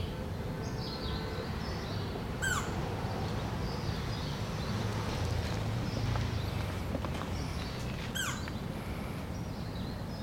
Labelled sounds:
Chestnut-colored Woodpecker (Celeus castaneus)
- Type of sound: song
- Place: Reserva del Merendón, Sendero de la Coca Cola. San Pedro Sula, Cortés, Honduras
- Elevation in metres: 360
- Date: 2014-06-22 11:00